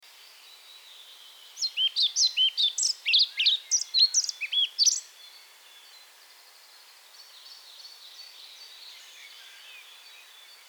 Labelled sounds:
European Pied Flycatcher (Ficedula hypoleuca)
- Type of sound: song
- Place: Dwingelderveld, Drenthe, Netherlands
- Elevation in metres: 5
- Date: 2009-04-06